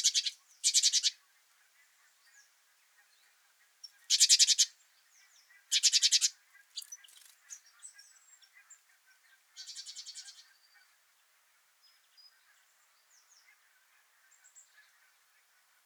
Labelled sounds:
Great Tit (Parus major)
- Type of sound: alarm call